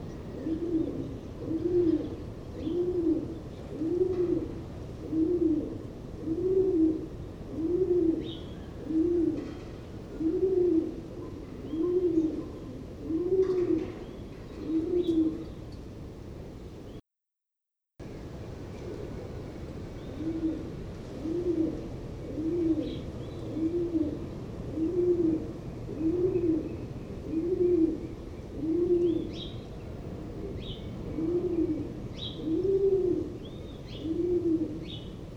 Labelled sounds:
Rock Dove (Columba livia)
- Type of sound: song
- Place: Arrondissement des Sables-d'Olonne (near Le Perrier), Vendée, Pays de la Loire, France
- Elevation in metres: 0
- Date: 2021-04-25 07:30